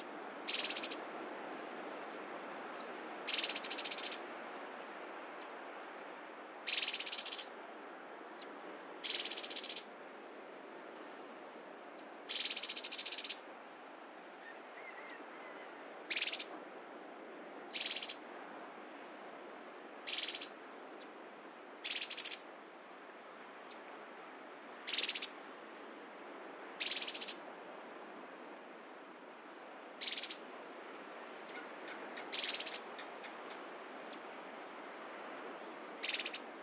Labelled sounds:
Grey Thrasher (Toxostoma cinereum)
- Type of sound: call